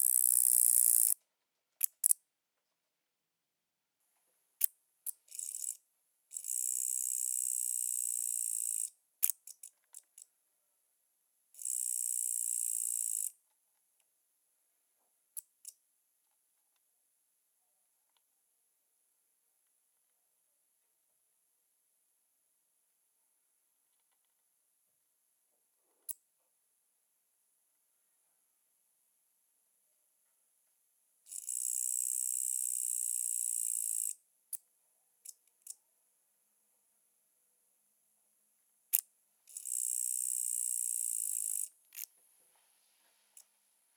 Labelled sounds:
Heath Bushcricket (Gampsocleis glabra)
- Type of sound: calling song